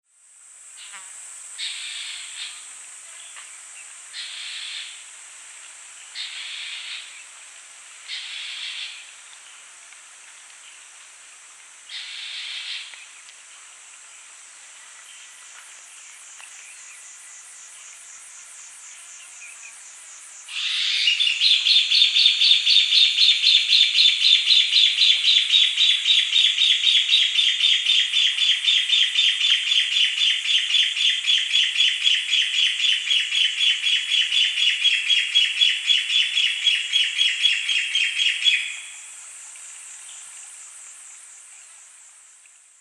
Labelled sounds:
Mountain Bamboo Partridge (Bambusicola fytchii)
- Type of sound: song
- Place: Doi Chiang Dao, Thailand
- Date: 2009-03-25